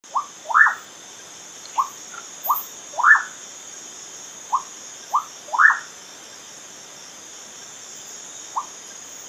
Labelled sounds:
Pauraque (Nyctidromus albicollis)
- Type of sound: song
- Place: Santa Rita do Novo Destino, Goiás, Chácara Jayrson, Brazil
- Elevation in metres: 550
- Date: 2018-03-15 19:16